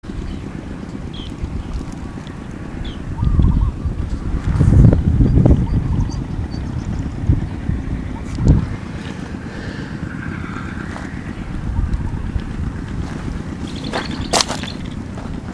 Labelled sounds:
Asian Green Bee-eater (Merops orientalis)
- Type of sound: call
- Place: tx. Ninh Hòa, Khánh Hòa, Vietnam
- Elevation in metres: 10
- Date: 2016-01-08 09:00